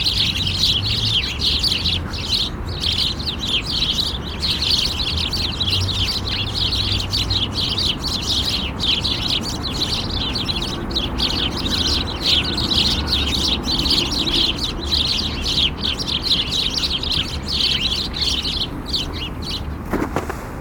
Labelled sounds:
House Sparrow (Passer domesticus)
- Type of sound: choral singing